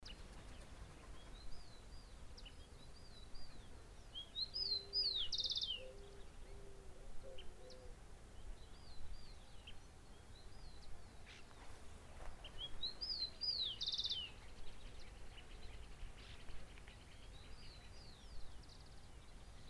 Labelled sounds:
Rufous-collared Sparrow (Zonotrichia capensis)
- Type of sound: song
- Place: Reserva Pedro Luro, Toay, La Pampa, Argentina
- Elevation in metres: 70
- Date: 2011-11-13